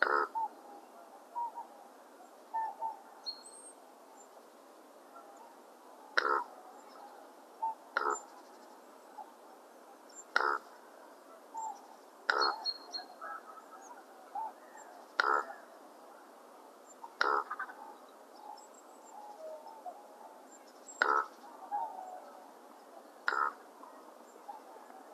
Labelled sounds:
Northern Raven (Corvus corax)
- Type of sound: call